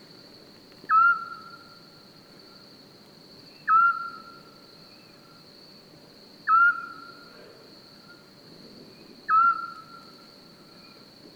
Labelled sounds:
Eurasian Scops Owl (Otus scops)
- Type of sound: song